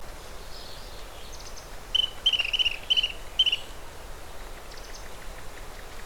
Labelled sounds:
Hangnest Tody-Tyrant (Hemitriccus nidipendulus)
- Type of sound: song
- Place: Arraial do Cabo, Rio de Janeiro, Brazil
- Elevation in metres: 0
- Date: 2004-07-27 09:15
- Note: ID certainty 100%. (Archiv. tape 325 side A track 11 seq. A)